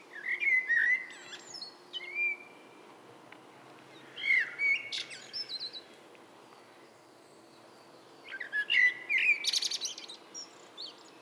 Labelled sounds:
Common Blackbird (Turdus merula)
- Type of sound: song
- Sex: male
- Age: adult
- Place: Brumunddal, Langodden, Furnesfjorden, Norway
- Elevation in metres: 120
- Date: 2023-07-24 10:10